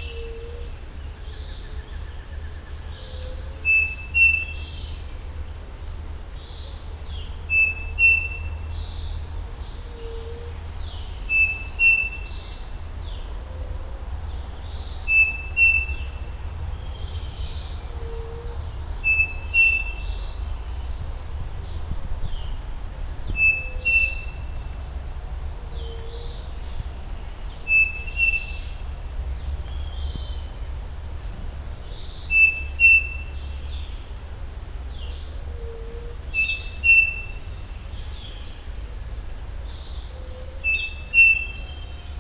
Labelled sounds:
Striped Cuckoo (Tapera naevia)
- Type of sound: song